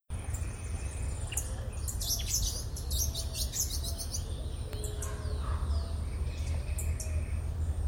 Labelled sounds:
Blue-and-yellow Tanager (Rauenia bonariensis)
- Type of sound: song
- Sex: male
- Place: Near Eclusa, Capão do Leão, Rio Grande do Sul, Brazil
- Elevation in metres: 10
- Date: 2019-10-10 09:30
- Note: Young male. In edge of restinga forest